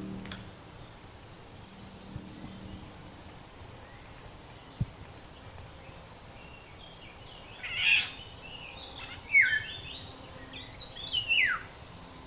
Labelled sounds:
Eurasian Golden Oriole (Oriolus oriolus)